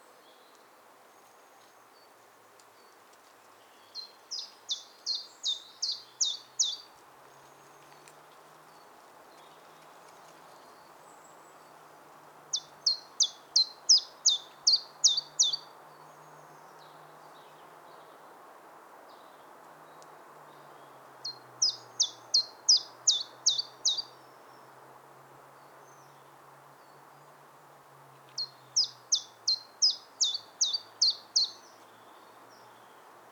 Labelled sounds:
Common Chiffchaff (Phylloscopus collybita)
- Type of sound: song